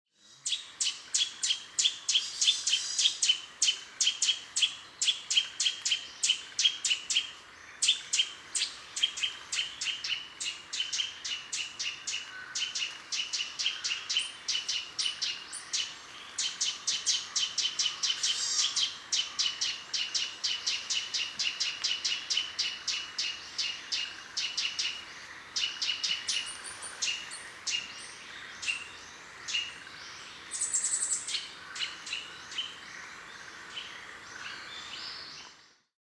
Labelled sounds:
Eurasian Nuthatch (Sitta europaea)